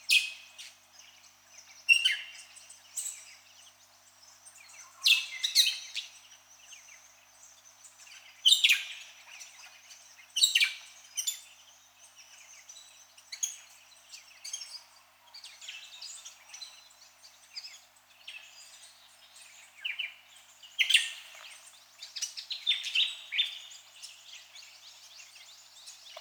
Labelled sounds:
Crescent Honeyeater (Phylidonyris pyrrhopterus)
- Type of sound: song